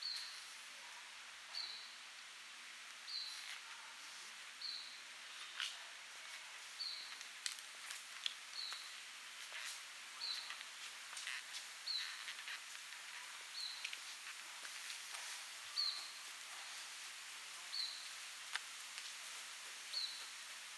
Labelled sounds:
Black Phoebe (Sayornis nigricans)
- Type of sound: call
- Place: ZooMAT, Tuxtla Gutiérrez, Chiapas, Mexico
- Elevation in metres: 700
- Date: 2017-10-24 14:00
- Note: Calling (a harsh repetitive "peek") from a concealed perch in thick tree canopy. Recording high-pass filtered